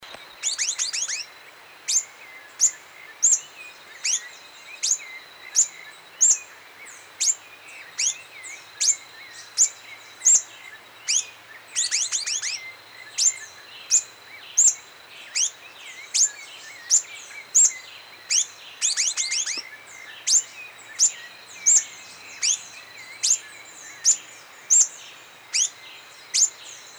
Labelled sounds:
Saw-billed Hermit (Ramphodon naevius)
- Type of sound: song
- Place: Ubatuba, SP. Corcovado, Brazil
- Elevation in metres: 20
- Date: 1999-09-05 05:50
- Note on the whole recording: perched in low vegetation beside track